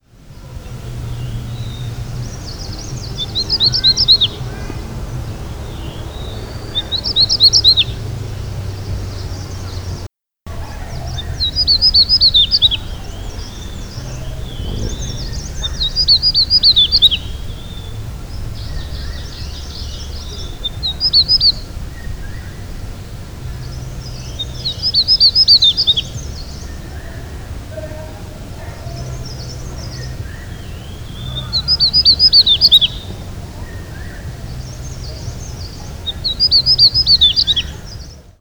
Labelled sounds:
Grey Bush Chat (Saxicola ferreus)
- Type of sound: song
- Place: Ang Ka Summit Trail, Doi Inthanon National Park, Thailand
- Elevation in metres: 2600
- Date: 1991-03-23